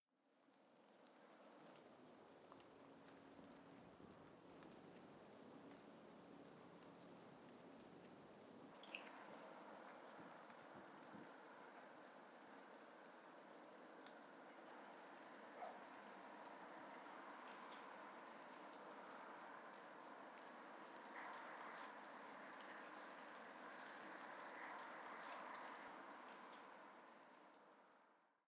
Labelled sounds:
Yellow-browed Warbler (Phylloscopus inornatus)
- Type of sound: call
- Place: Den Hoorn Texel, Texel, Noord-Holland, Netherlands
- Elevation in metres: 0
- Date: 2016-10-15 13:40